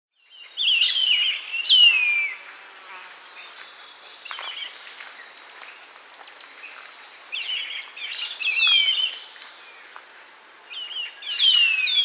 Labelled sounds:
Shining Bronze Cuckoo (Chrysococcyx lucidus)
- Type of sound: call
- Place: Waipapa Ecological Area, Pureora Forest, North Island, New Zealand
- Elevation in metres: 300
- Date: 2016-11-22 09:30
- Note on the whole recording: Natural vocalizations between two unseen birds perched about 18-20m up in lower canopy of natural podocarp forest. Appeared to be a Mohoua and Rhipadura were mobbing them, suggesting that the cuckoos may have been trying to parasitize a nest